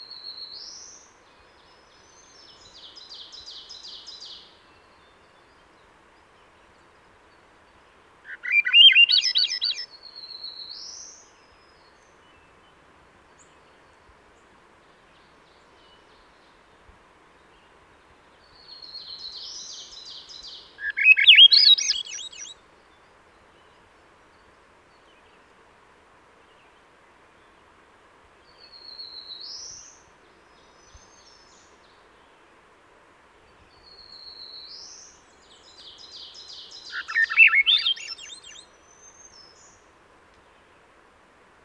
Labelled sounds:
Swainson's Thrush (Catharus ustulatus)
- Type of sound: song